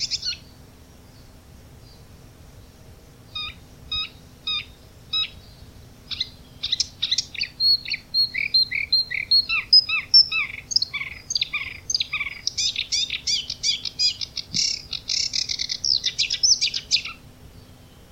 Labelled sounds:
Marsh Warbler (Acrocephalus palustris)
- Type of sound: song